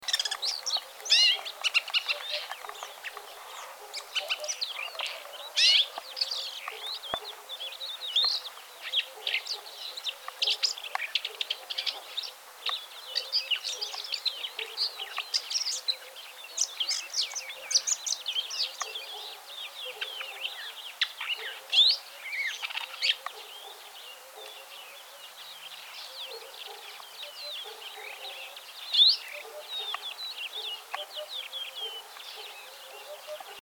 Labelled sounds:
Isabelline Shrike (Lanius isabellinus)
- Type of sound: song
- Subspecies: isabellinus
- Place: South of Dalanzadgad (marshy area) Umnugovi, Mongolia
- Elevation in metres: 1500
- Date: 2017-05-25 06:30
- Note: Same bird as XC411928